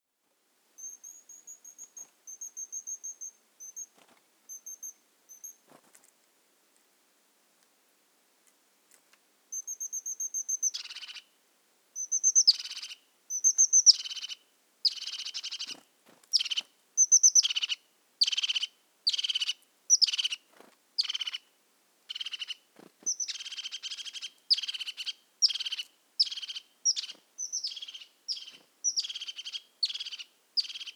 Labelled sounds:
European Crested Tit (Lophophanes cristatus)
- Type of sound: alarm call, call
- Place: Saint-Privat-du-Fau, Lozère, Occitanie, France
- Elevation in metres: 1400
- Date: 2021-02-13 18:10